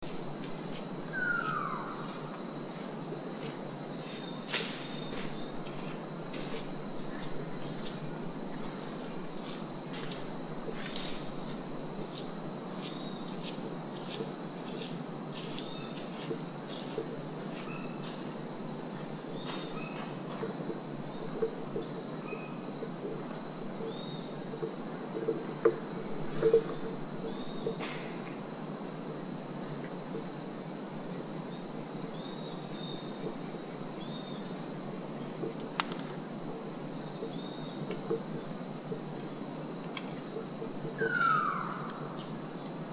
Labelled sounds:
Black-headed Berryeater (Carpornis melanocephala)
- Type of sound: song
- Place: RPPN Estação Veracel, Porto Seguro, Bahia, Brazil
- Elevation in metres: 90
- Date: 2015-04-13 07:00
- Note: FCF01403 - Fonoteca Casa da Floresta